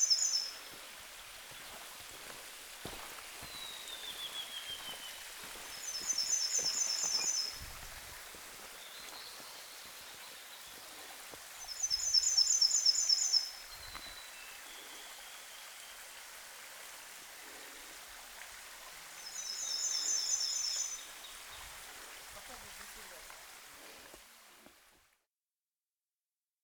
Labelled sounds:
Pale-legged Leaf Warbler (Phylloscopus tenellipes)
- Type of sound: song